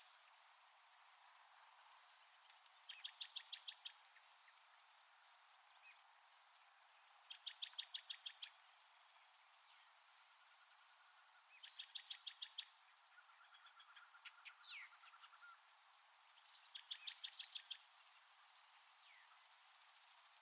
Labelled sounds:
Tumbes Sparrow (Rhynchospiza stolzmanni)
- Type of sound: song